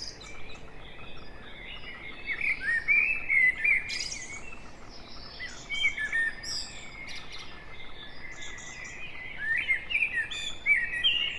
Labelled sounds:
Common Blackbird (Turdus merula)
- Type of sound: song